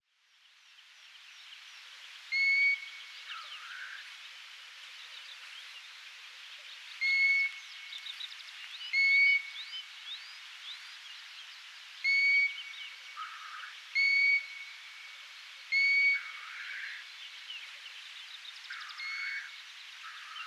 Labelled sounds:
European Golden Plover (Pluvialis apricaria)
- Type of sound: alarm call
- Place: Hangassuo, Sippola, Kouvola, Kymenlaakso, Finland
- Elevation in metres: 60
- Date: 2022-06-11 05:10